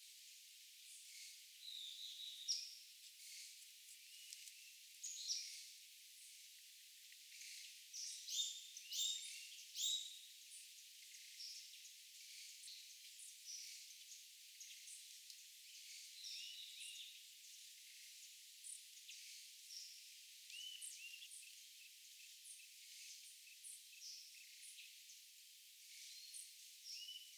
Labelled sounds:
Zimmer's Flatbill (Tolmomyias assimilis)
- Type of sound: song